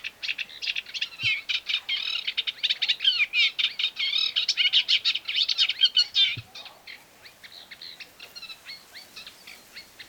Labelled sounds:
Eurasian Reed Warbler (Acrocephalus scirpaceus)
- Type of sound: song